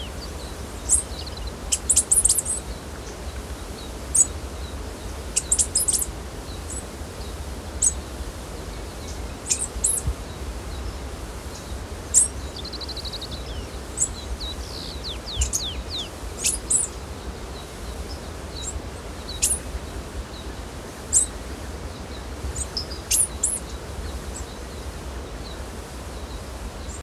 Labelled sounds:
Lacrimose Mountain Tanager (Anisognathus lacrymosus)
- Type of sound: song